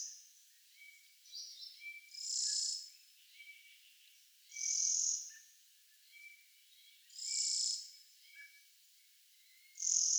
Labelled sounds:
Crescent-chested Warbler (Oreothlypis superciliosa)
- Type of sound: song